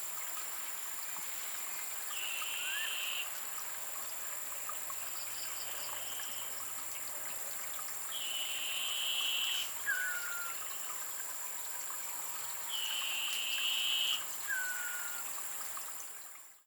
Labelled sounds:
Common Iora (Aegithina tiphia)
- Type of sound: call